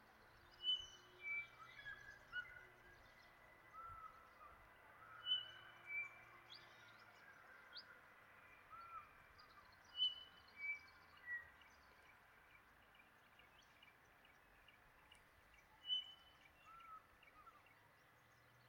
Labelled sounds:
Chinspot Batis (Batis molitor)
- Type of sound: song
- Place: Lake Naivasha Country Club, Naivasha, Kenya
- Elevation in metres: 1900
- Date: 2018-02-25 09:00